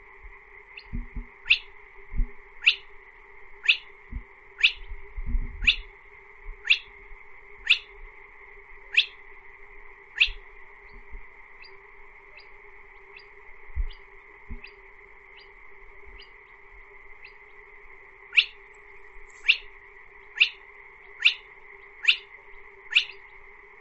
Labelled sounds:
Spotted Crake (Porzana porzana)
- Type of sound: song